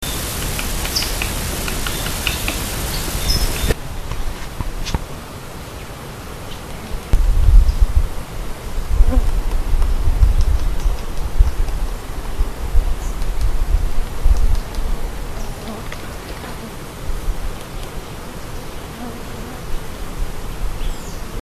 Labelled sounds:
Stierling's Woodpecker (Dendropicos stierlingi)
- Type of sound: tapping
- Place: Dzalanyama, Malawi
- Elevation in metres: 1200
- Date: 2012-03-03
- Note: Male and female tapping on bark, with brief chirp at 7s